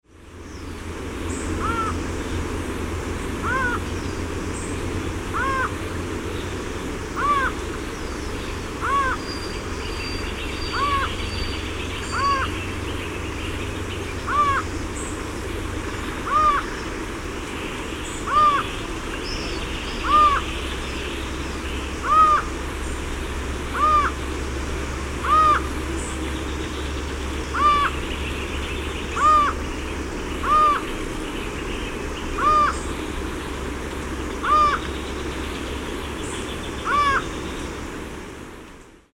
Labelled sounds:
Laughing Falcon (Herpetotheres cachinnans)
- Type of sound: subsong
- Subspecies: fulvescens
- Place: Santo Domingo: 'Tinalandia', Ecuador
- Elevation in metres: 850